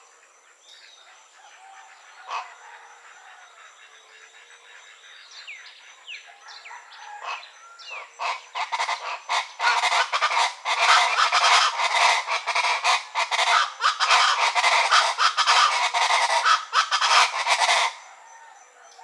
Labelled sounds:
Colombian Chachalaca (Ortalis columbiana)
- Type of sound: song